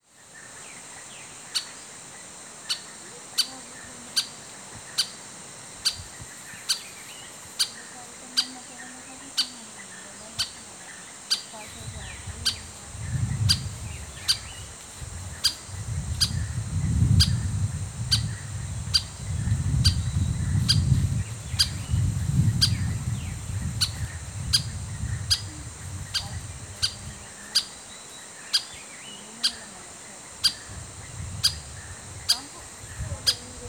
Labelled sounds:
Streaked Flycatcher (Myiodynastes maculatus)
- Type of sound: call, song
- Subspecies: maculatus
- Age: adult
- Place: Laguna verde, vereda El Hatillo, El Peñón, Cundinamarca, Colombia
- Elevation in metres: 1500
- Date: 2021-05-09 10:00